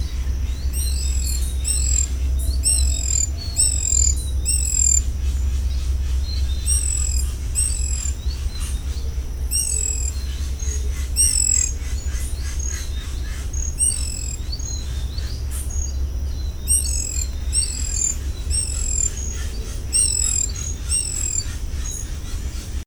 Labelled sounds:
Violet-bellied Hummingbird (Chlorestes julie)
- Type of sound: song